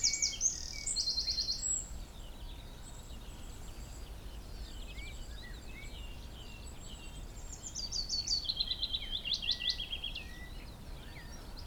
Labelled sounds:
Willow Warbler (Phylloscopus trochilus)
- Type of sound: song